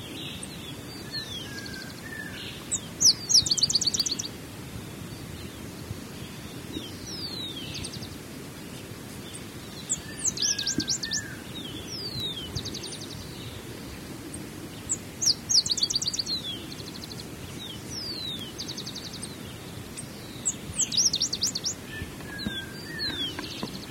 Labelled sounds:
Bay-crowned Brushfinch (Atlapetes seebohmi)
- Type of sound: song